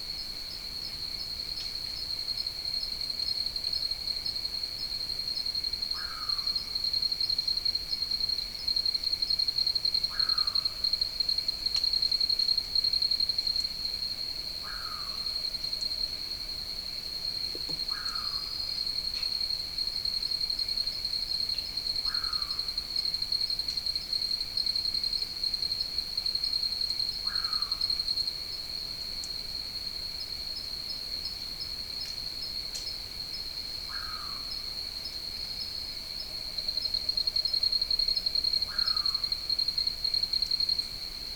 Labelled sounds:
Ocellated Poorwill (Nyctiphrynus ocellatus)
- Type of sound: song